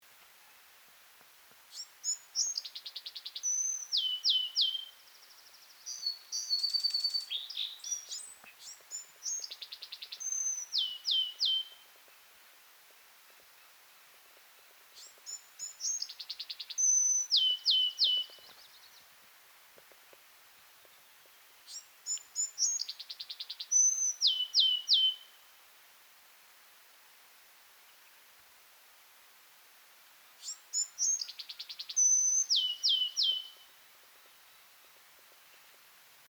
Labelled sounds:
Bewick's Wren (Thryomanes bewickii)
- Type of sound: song
- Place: Parker, La Paz County, Arizona, United States
- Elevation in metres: 150
- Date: 2020-04-10 08:00
- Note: About 20m away in dense tangled understory of cottonwood and tamarisk dominated riparian area. Song Sparrow sings at about 0:05